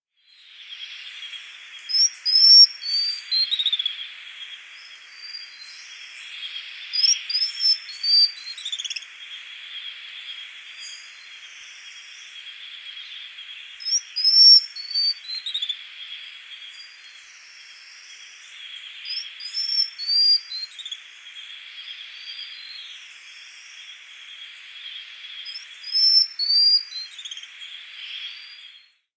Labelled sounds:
Dusky Leaftosser (Sclerurus obscurior)
- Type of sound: song
- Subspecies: andinus
- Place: San Isidro area, Barinas, Venezuela
- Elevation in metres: 1400
- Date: 1995-02-28 09:00
- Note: ID certainty 100%. (Archiv. tape 16 side A track 1 seq. C)